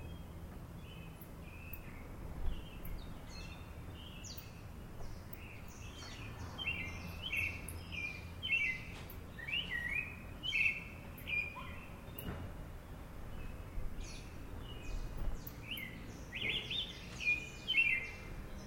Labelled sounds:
Black-billed Thrush (Turdus ignobilis)
- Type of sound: dawn song